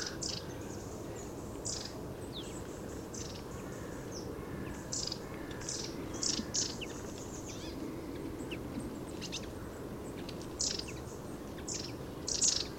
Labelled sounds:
Long-tailed Tit (Aegithalos caudatus)